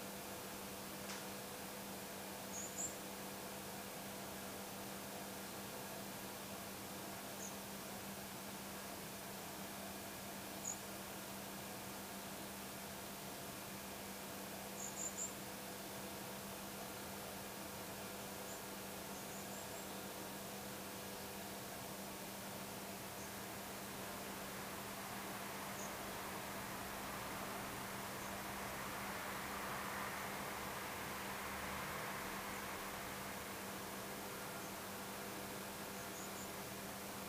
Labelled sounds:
Common Firecrest (Regulus ignicapilla)
- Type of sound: nocturnal flight call